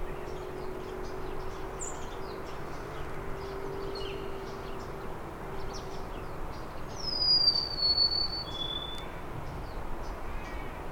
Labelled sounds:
Golden-crowned Sparrow (Zonotrichia atricapilla)
- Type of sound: song